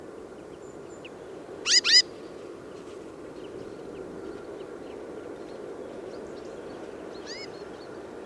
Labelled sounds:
Fieldfare (Turdus pilaris)
- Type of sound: flight call
- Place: Carolles, Manche, Normandie, France
- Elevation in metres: 40
- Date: 2021-11-10 07:30